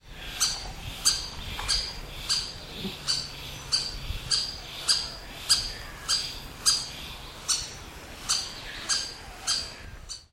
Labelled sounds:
Paradise Jacamar (Galbula dea)
- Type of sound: song
- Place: Rio Grande forest reserve, Bolívar, Venezuela
- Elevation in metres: 160
- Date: 2015-02-08 07:30